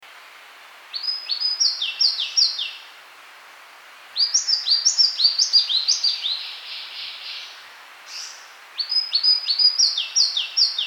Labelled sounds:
Yellow-throated Woodland Warbler (Phylloscopus ruficapilla)
- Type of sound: song
- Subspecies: ochrogularis
- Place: Vicongwa Camp area, Udzungwa NP, Iringa Region, Tanzania
- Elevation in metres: 1360
- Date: 2017-10-07 06:14
- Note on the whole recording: Same bird as XC429583